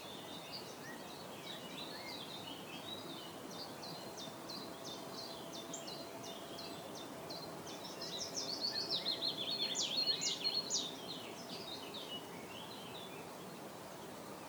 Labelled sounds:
Willow Warbler (Phylloscopus trochilus)
- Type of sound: song